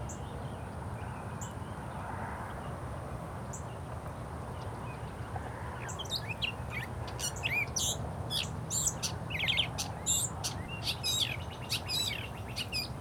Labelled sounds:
Grey Catbird (Dumetella carolinensis)